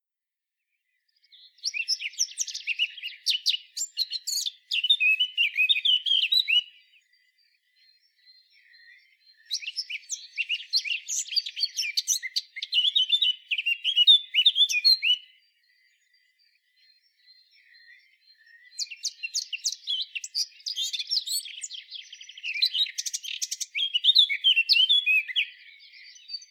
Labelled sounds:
Eurasian Blackcap (Sylvia atricapilla)
- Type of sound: song
- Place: Neuve-Église, Bas-Rhin, Alsace, France
- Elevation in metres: 340
- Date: 2016-05-05 05:41